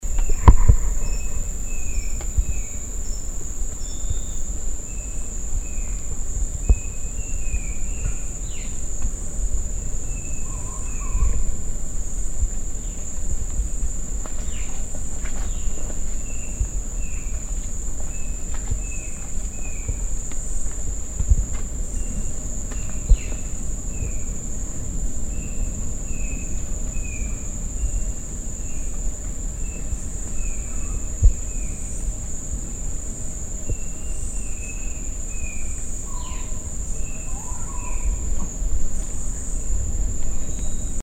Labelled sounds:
Chestnut-backed Antbird (Poliocrania exsul)
- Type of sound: song
- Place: Bahía Solano, Choco, Colombia
- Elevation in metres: 20
- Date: 2012-11-22 08:30